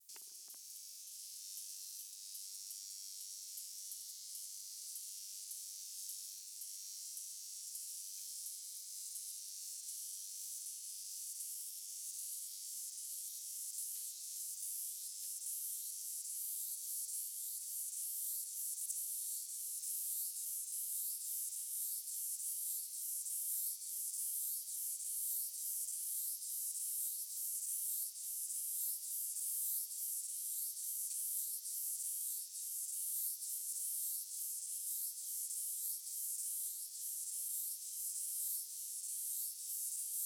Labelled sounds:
Stripe-winged Grasshopper (Stenobothrus lineatus)
- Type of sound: calling song, courtship song
- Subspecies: lineatus
- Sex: male
- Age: adult
- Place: Nordrhein-Westfalen, Breiniger Berg bei Aachen (laboratory breeding), Germany
- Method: studio recording